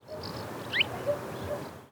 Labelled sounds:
Kentish Plover (Charadrius alexandrinus)
- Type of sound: call
- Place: Salinas da Ribeira do Almargem, Tavira, Faro, Portugal
- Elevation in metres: 0
- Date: 2021-06-26 20:51